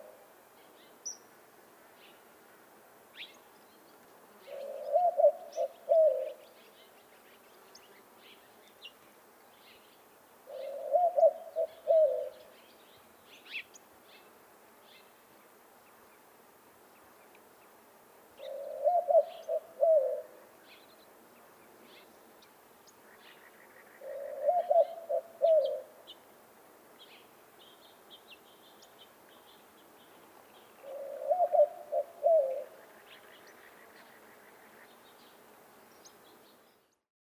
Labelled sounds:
White-winged Dove (Zenaida asiatica)
- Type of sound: song